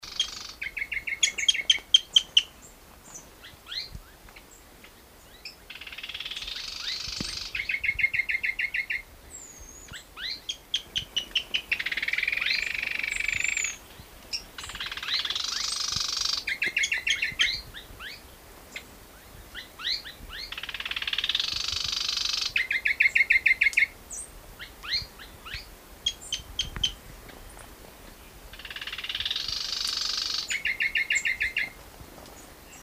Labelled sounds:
Trilling Gnatwren (Ramphocaenus melanurus)
- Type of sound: song
- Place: Colombia RNA Arrierito Antioqueño, Anorí, Antioquia, Colombia
- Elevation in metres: 1800
- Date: 2009-02-11 11:00